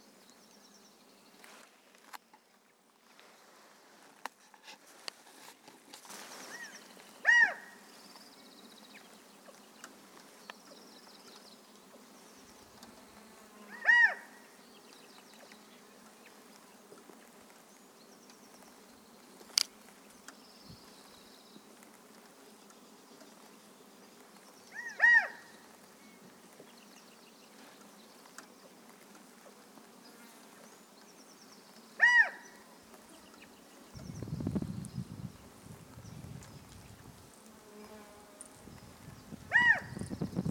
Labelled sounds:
California Quail (Callipepla californica)
- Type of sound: call